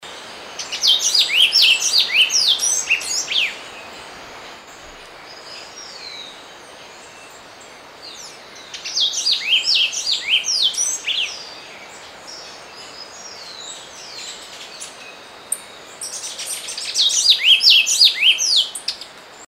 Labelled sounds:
Grey-headed Tanager (Eucometis penicillata)
- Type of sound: song
- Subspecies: stictothorax
- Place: El Pelicano Lodge, Perez Zeledon, Costa Rica
- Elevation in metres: 1200
- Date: 2012-07-07